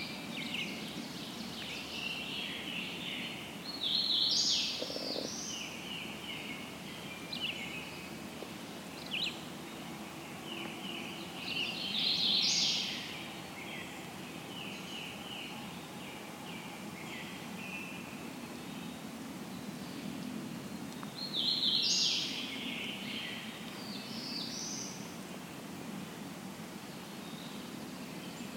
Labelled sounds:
Hooded Warbler (Setophaga citrina)
- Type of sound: song